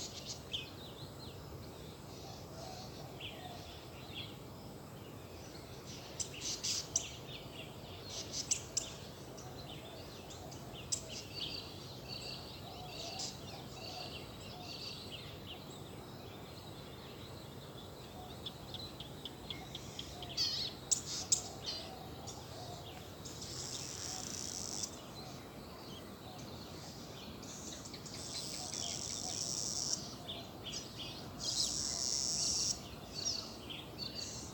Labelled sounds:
Golden-headed Cisticola (Cisticola exilis)
- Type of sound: song
- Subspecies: alexandrae
- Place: Nightcliff, Darwin Municipality, Northern Territory, Australia
- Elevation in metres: 10
- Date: 2021-11-23 06:03